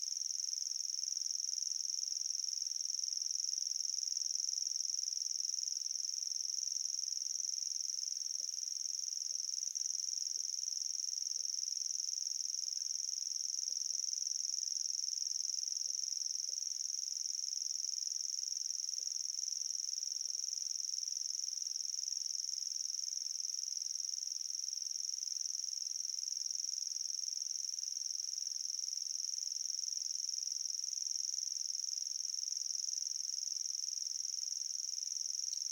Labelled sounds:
Common Grasshopper Warbler (Locustella naevia)
- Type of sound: song